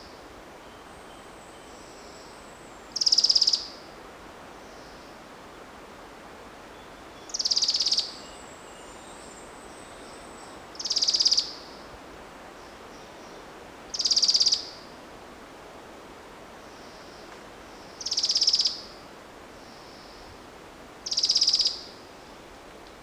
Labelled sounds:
Thorn-tailed Rayadito (Aphrastura spinicauda)
- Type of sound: call